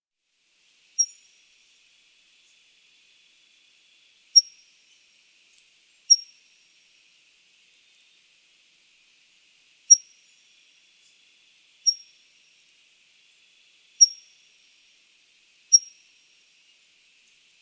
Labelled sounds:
Bluish Flowerpiercer (Diglossa caerulescens)
- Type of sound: call
- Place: Manu Andean Slope, Cuzco, Peru
- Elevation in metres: 1000
- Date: 2009-07-31 08:00
- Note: ID certainty 100%. (Archiv. tape 547 side A track 72 seq. A)